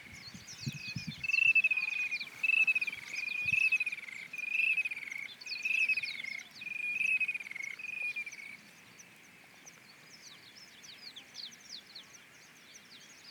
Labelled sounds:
Striped Kingfisher (Halcyon chelicuti)
- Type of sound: song
- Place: Marracuene, Maputo, Mozambique
- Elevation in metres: 5
- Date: 2017-10-12 09:30
- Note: Three birds calling, first one distant, then the two closer ones. Wings held open and shaken